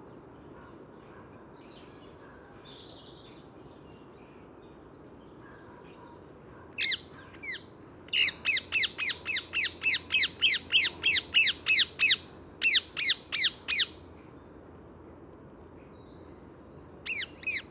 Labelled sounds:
Rose-ringed Parakeet (Psittacula krameri)
- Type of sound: song